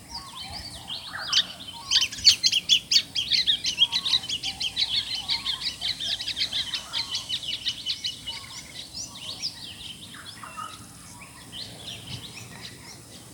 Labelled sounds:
Bar-breasted Honeyeater (Ramsayornis fasciatus)
- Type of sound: song
- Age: adult
- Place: Muirhead, City of Darwin, Northern Territory, Australia
- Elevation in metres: 20
- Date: 2022-01-02 08:43